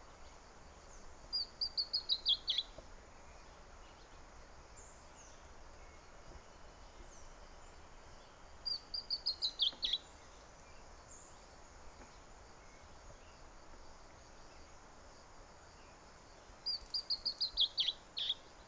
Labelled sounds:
Bertoni's Antbird (Drymophila rubricollis)
- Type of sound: song